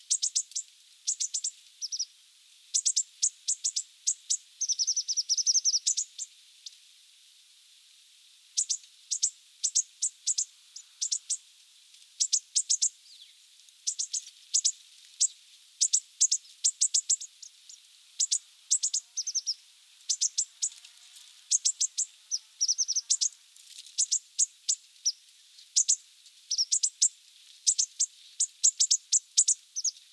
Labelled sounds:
American Bushtit (Psaltriparus minimus)
- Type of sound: alarm call, call
- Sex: male
- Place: Lafayette, Boulder, Colorado, United States
- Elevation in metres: 1600
- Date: 2017-01-29 16:35
- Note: This Bushtit was part of a large flock (ca. 25 birds) roaming the tangles near the residences just north of Hecla Lake. The flock was constantly twittering, and this individual, a male, seemed more worked up than most of the rest of them. Note: low-frequency ambient noise (airplane, cars, human voices) filtered out